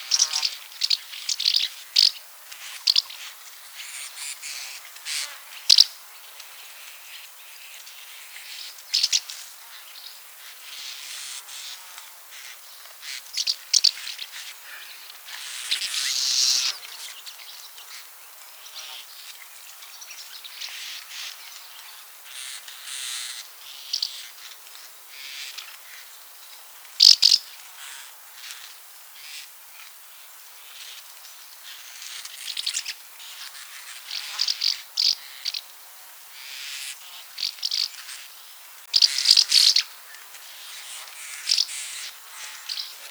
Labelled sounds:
Common House Martin (Delichon urbicum)